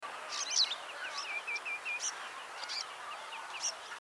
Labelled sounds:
Mekong Wagtail (Motacilla samveasnae)
- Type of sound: call
- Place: Don Khone, Laos
- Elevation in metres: 150
- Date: 2008-12-20 16:00